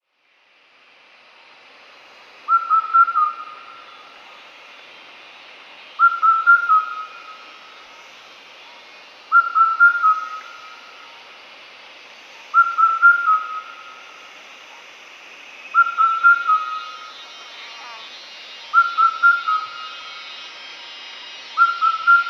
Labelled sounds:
Indian Cuckoo (Cuculus micropterus)
- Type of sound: song
- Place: Upper Plantation Area, Khao Nor Chu Chi, Thailand
- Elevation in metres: 230
- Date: 2014-05-16 17:45